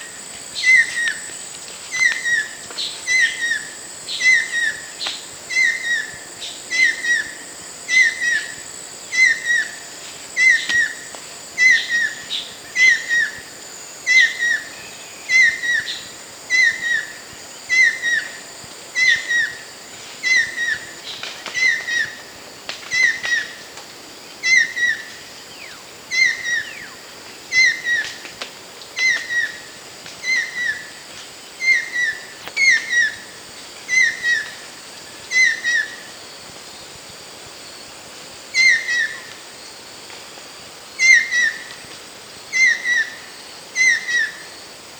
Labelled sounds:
Stork-billed Kingfisher (Pelargopsis capensis)
- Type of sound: song
- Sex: male
- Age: adult
- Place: Jerantut District (near Kuala Tahan), Pahang, Malaysia
- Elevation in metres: 80
- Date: 1984-05-01 17:45
- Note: High up in trees at Kuala Tahan Park HQ